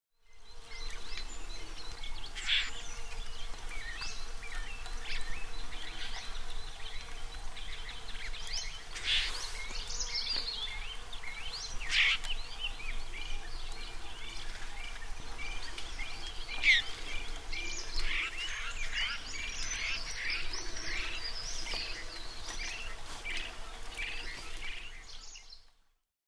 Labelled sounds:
Emin's Shrike (Lanius gubernator)
- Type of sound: call
- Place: Mole National Park, Ghana
- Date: 2022-03-18 08:00
- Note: Call and call in flight at end